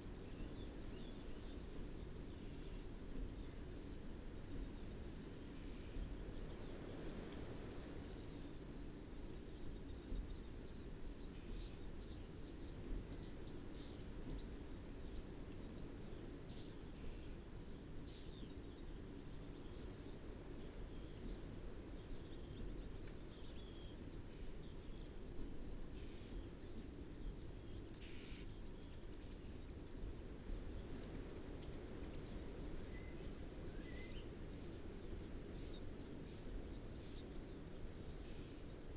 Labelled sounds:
Eurasian Wren (Troglodytes troglodytes)
- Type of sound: begging call